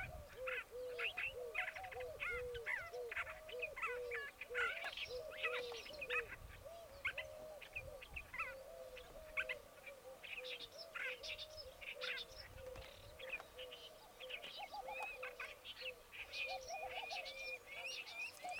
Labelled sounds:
Basra Reed Warbler (Acrocephalus griseldis)
- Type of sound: song